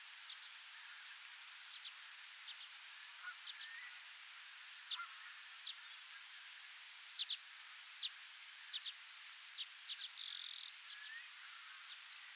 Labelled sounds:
Common Redpoll (Acanthis flammea)
- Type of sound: flight call
- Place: Essen, Antwerpen, Vlaanderen, Belgium
- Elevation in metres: 30
- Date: 2018-10-20 00:00